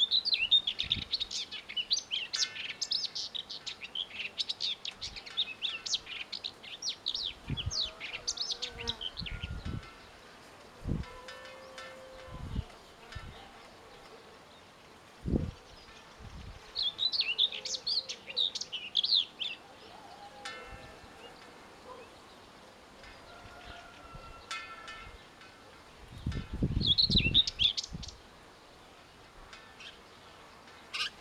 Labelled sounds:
Common Whitethroat (Curruca communis)
- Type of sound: song